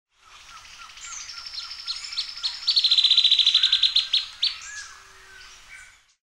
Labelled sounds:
Lesser Woodcreeper (Xiphorhynchus fuscus)
- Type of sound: call
- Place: Serra da Graciosa, Paraná, Brazil
- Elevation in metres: 900
- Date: 2001-08-05 00:00